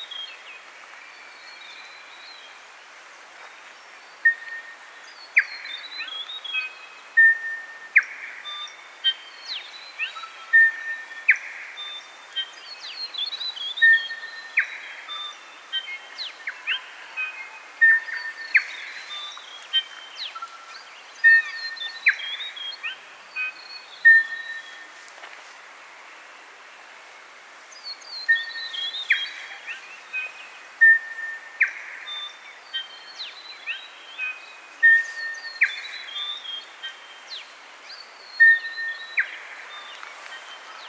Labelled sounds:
New Zealand Bellbird (Anthornis melanura)
- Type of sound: song